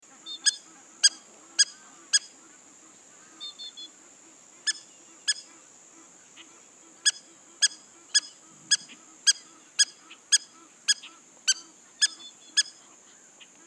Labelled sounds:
Spur-winged Lapwing (Vanellus spinosus)
- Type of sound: call
- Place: Lake Manyara National Park, road loop to lake, Babati, Arusha, Tanzania
- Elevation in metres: 950
- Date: 2017-11-01 07:32